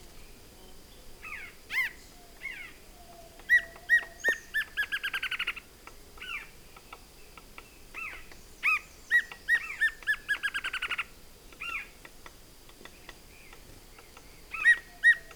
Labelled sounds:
Plain Antvireo (Dysithamnus mentalis)
- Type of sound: call, song
- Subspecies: mentalis
- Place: Poções, State of Bahia, Brazil
- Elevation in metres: 1100
- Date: 2022-12-20 8:45